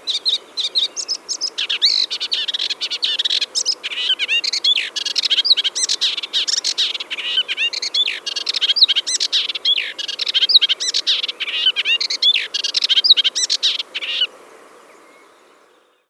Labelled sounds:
Melodious Warbler (Hippolais polyglotta)
- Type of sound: song